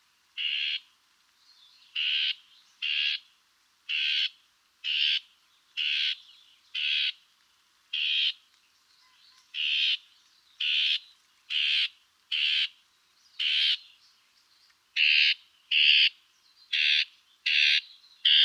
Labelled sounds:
Common Whitethroat (Curruca communis)
- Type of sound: call